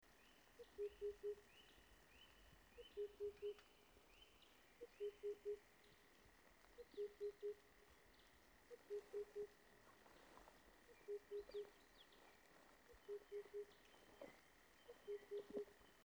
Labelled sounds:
Himalayan Cuckoo (Cuculus saturatus)
- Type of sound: song
- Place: Hubei Province Shen Nongjia NR, China
- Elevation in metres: 1900
- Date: 2021-05-13 18:00